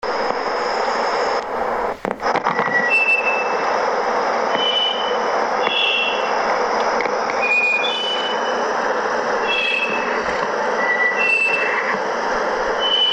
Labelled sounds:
Speckled Nightingale-Thrush (Catharus maculatus)
- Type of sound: song
- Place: Parque Nacional Podocarpus - Sector Río Bombuscaro (Zamora Chinchipe), Ecuador
- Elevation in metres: 1000
- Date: 2006-02-17 08:30